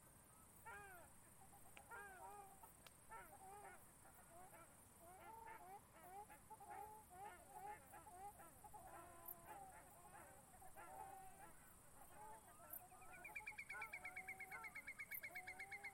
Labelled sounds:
Eurasian Whimbrel (Numenius phaeopus)
- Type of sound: call
- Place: Weißenburg-Gunzenhausen (near Muhr am See), Mittelfranken, Bayern, Germany
- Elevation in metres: 420
- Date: 2019-08-11 19:00
- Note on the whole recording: Hello, I have a bird, that I never heard before - but I think 'Numenius phaeopus'. I think this bird is in this region rare, so again, I just want to make sure it is the correct determination. If anyone knows the species in the background (00:24, 01:10 and 01:14) I would be happy, if you can tell me. Anna